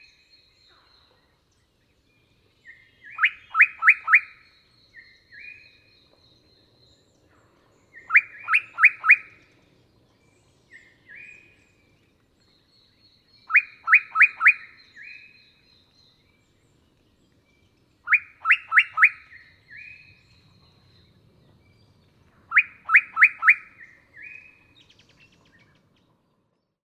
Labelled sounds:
Doherty's Bushshrike (Telophorus dohertyi)
- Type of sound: song